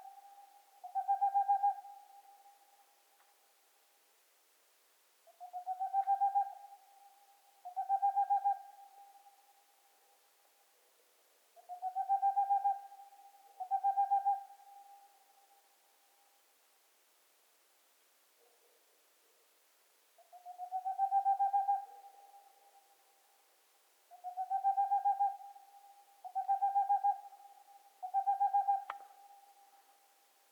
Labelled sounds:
Boreal Owl (Aegolius funereus)
- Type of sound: song